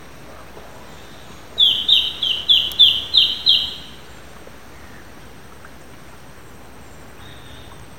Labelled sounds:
Bare-crowned Antbird (Gymnocichla nudiceps)
- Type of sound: song
- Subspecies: chiroleuca
- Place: Los Chiles, Provincia de Alajuela, Costa Rica
- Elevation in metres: 50
- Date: 2017-10-01 13:30